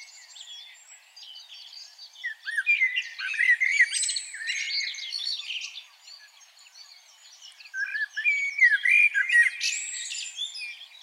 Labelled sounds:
Common Blackbird (Turdus merula)
- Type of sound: song